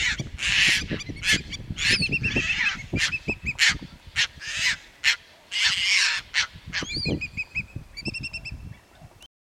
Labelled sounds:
Caspian Tern (Hydroprogne caspia)
- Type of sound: flight call
- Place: Salinera San Ramón, Depto. La Unión, El Salvador
- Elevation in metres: 3
- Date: 2013-04-06 18:30
- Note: Recording not modified. These calls made by a tight flock of 18 individuals flushed from their evening roost in a salt pan, surrounded by mangrove forest, and calling overhead, in the late dusk